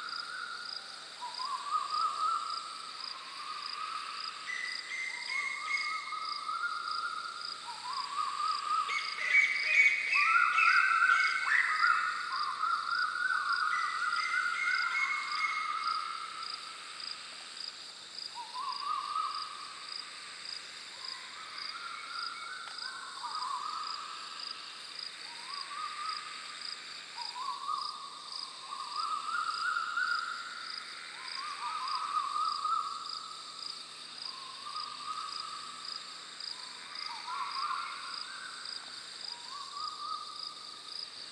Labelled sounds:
Pacific Koel (Eudynamys orientalis)